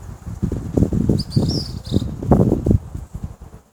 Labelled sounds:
Grey Kingbird (Tyrannus dominicensis)
- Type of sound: call
- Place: Guanaja, Bay Islands, Honduras
- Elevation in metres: 0
- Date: 2015-04-13 17:30